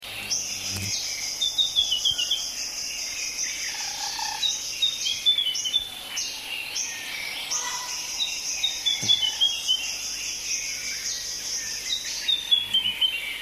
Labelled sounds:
Sharpe's Akalat (Sheppardia sharpei)
- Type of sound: call
- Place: Ndundulu, Udzungwa Mts, Iringa Region, Tanzania
- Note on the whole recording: Feeding party (large party, and camp chicken - also joins in - single call only)